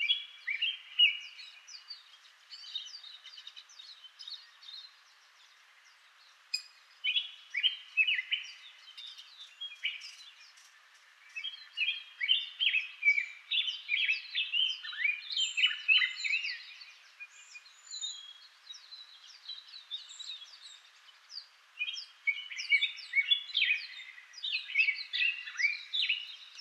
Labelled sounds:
Black-headed Grosbeak (Pheucticus melanocephalus)